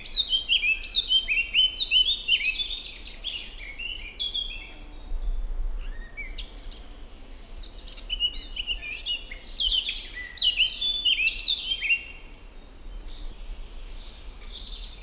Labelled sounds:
Eurasian Blackcap (Sylvia atricapilla)
- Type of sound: song